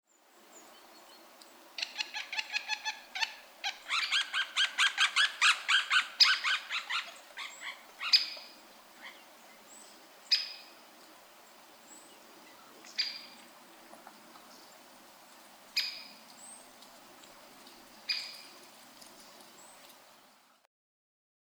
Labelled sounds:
Great Spotted Woodpecker (Dendrocopos major)
- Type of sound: call
- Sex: male
- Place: Gmina Iłowo-Osada (near Iłowo-Osada), Działdowo County, Warmian-Masurian Voivodeship, Poland
- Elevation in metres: 160
- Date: 2016-12-16 11:30